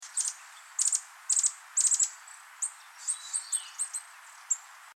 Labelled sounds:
Chestnut-vented Nuthatch (Sitta nagaensis)
- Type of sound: song
- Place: Nam Bian, Vietnam